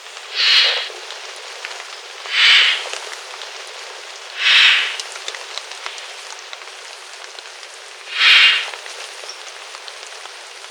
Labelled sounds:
Turquoise Jay (Cyanolyca turcosa)
- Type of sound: call
- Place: Cajanuma, Parque Nacional Podocarpus, Loja., Ecuador
- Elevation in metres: 2800
- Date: 1998-04-01 00:00